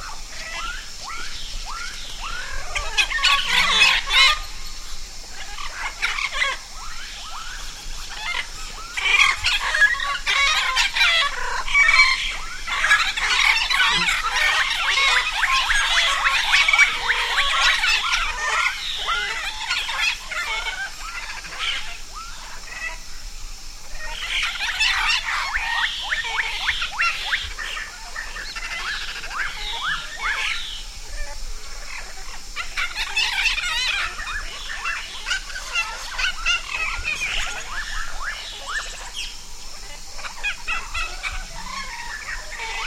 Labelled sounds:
Yellow-rumped Cacique (Cacicus cela)
- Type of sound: song